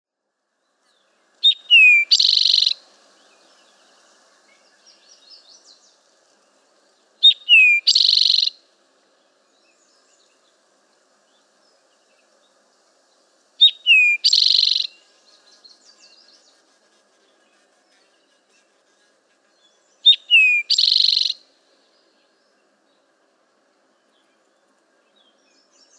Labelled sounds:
Eastern Towhee (Pipilo erythrophthalmus)
- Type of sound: song
- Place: Plum Island, Newbury, Essex County, Massachusetts, United States
- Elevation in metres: 15
- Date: 2018-07-02 09:30